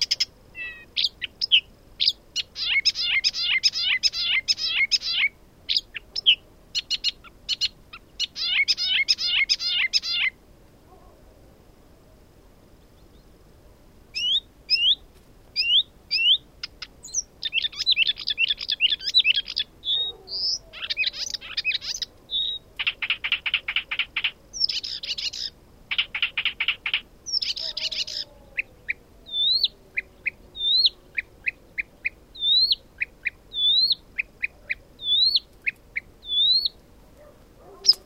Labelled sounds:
Blyth's Reed Warbler (Acrocephalus dumetorum)
- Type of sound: song